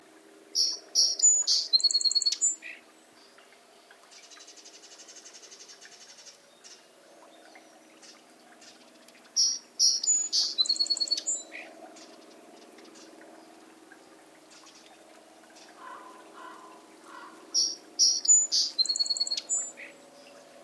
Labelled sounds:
Song Sparrow (Melospiza melodia)
- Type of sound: song
- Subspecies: fallax
- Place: Bill Williams River NWR, Arizona, United States
- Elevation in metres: 150
- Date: 2013-02-16 10:30
- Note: Likely the singing bird from XC121282